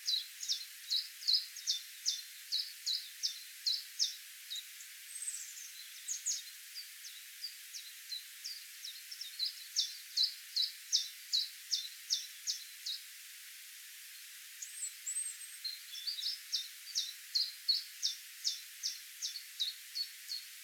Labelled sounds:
Common Chiffchaff (Phylloscopus collybita)
- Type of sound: song